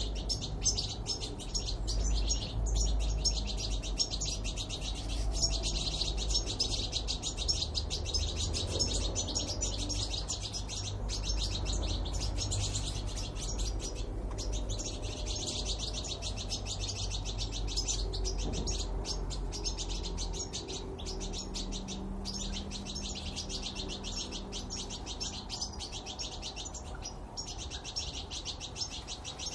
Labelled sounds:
European Goldfinch (Carduelis carduelis)